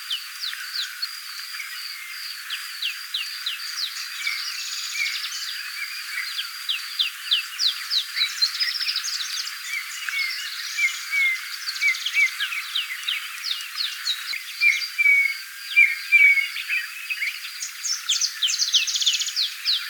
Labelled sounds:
Spotted Palm Thrush (Cichladusa guttata)
- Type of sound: call
- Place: Karatu, Arusha Region, Tanzania
- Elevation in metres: 1500
- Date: 2018-06-10 07:00
- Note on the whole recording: In the garden of our lodge. Seems to sound like XC510029 Id probability > 80%